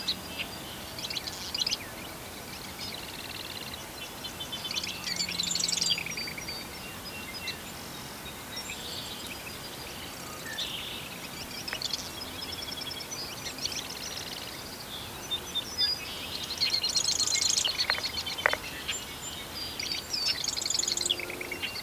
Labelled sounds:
Marsh Wren (Cistothorus palustris)
- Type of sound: song